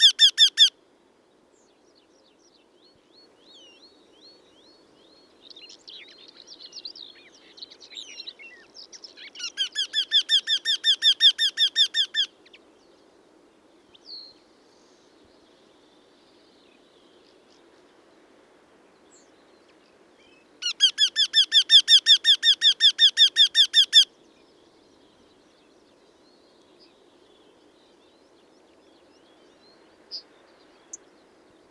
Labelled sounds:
Eurasian Wryneck (Jynx torquilla)
- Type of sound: song